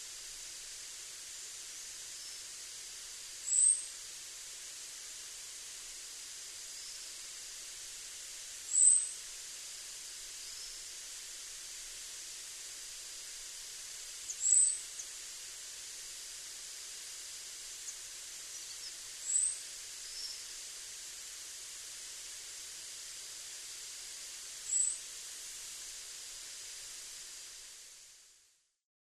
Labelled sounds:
Abyssinian Ground Thrush (Geokichla piaggiae)